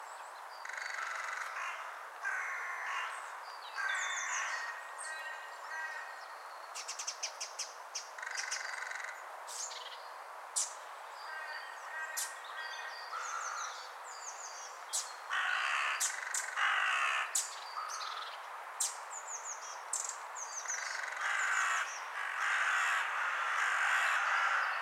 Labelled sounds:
Carrion Crow (Corvus corone)
- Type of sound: alarm call
- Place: Arrondissement de Poitiers (near Fontaine-le-Comte), Vienne, Nouvelle-Aquitaine, France
- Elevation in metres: 130
- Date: 2022-01-20 16:00
- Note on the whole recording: Zoom F6, 32 bits float, suêrlux 502, high pass filter